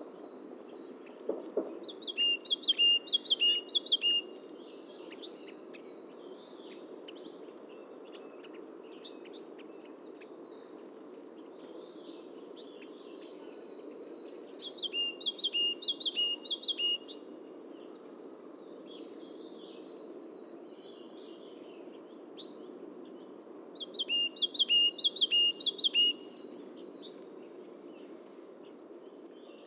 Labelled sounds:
Yellow-cheeked Tit (Machlolophus spilonotus)
- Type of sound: song